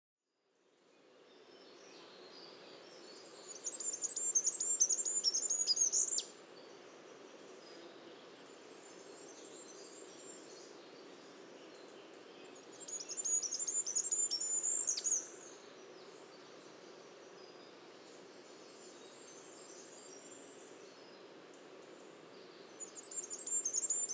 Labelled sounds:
Goldcrest (Regulus regulus)
- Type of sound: song
- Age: adult
- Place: Ireland, Kingscourt, County Cavan
- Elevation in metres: 60
- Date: 2021-06-12 10:00
- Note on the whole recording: *Dún A Rí Forest Park, Kingscourt, Co. Cavan